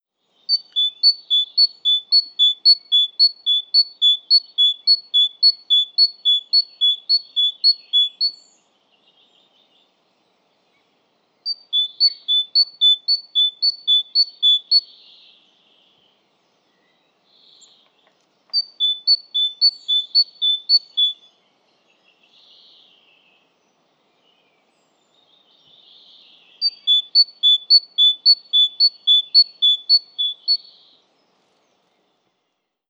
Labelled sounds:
Great Tit (Parus major)
- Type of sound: song
- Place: Baggböle, Umeå, Västerbottens län, Sweden
- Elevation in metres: 10
- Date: 2021-04-28 08:00